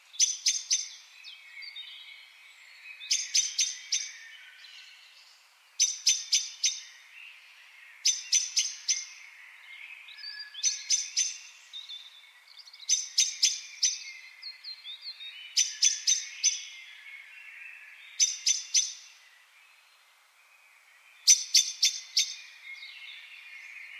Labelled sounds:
Common Blackbird (Turdus merula)
- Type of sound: call